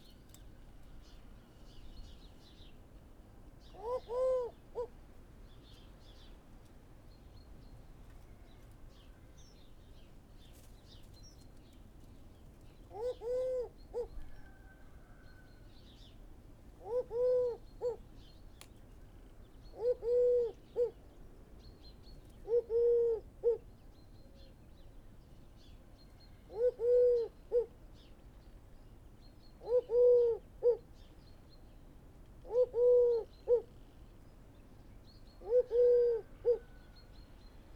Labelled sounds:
Eurasian Collared Dove (Streptopelia decaocto)